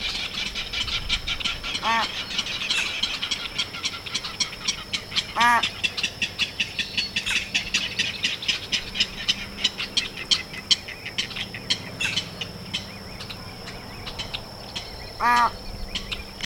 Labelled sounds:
American White Ibis (Eudocimus albus)
- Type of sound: call
- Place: Lighthouse Road, Cameron Parish, Louisiana, United States
- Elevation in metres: 0
- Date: 2016-05-15 07:00